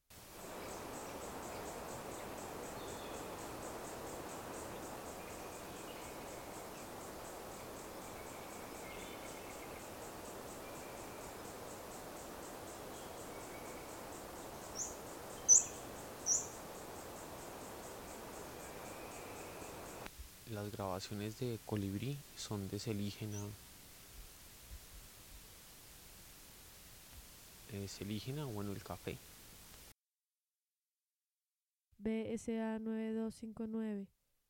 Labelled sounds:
Bronzy Inca (Coeligena coeligena)
- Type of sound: song
- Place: Sisavita, Carrizal, Cucutilla, Norte de Santander, Colombia
- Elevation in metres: 2150
- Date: 2002-04-03